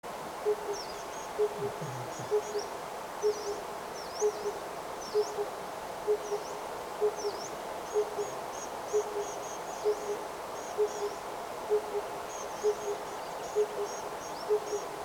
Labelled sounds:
Oriental Cuckoo (Cuculus optatus)
- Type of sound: song
- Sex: male
- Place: Momskiy Natsional'nyy Ulus, Sakha Republic, Russian Federation
- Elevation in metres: 420
- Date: 2021-06-18 09:00